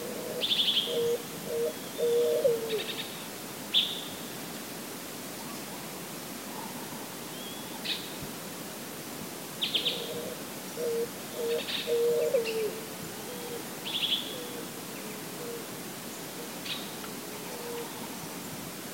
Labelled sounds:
West Peruvian Dove (Zenaida meloda)
- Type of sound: song